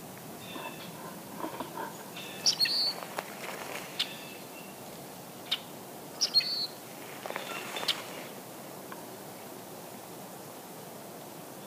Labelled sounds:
Rusty Blackbird (Euphagus carolinus)